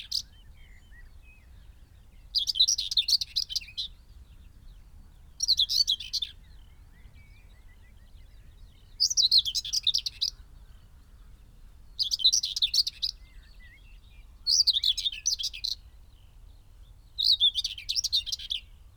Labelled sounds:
Common Whitethroat (Curruca communis)
- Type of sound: song